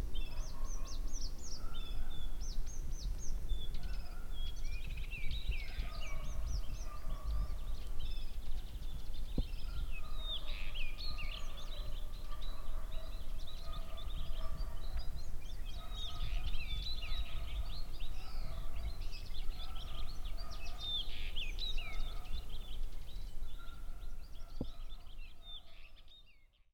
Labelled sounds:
Little Rock Thrush (Monticola rufocinereus)
- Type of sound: song